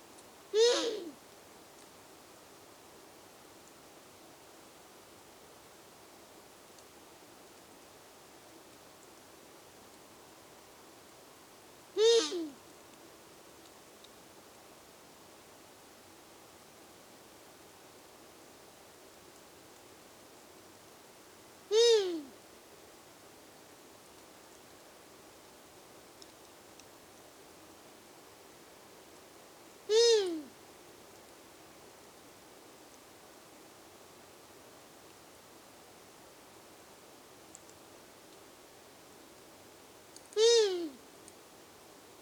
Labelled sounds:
Long-eared Owl (Asio otus)
- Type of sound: call